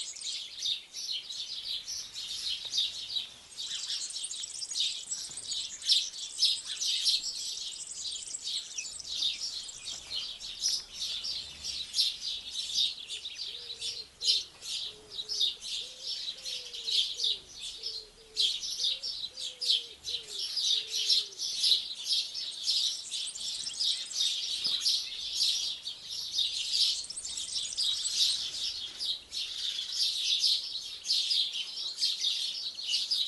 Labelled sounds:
House Sparrow (Passer domesticus)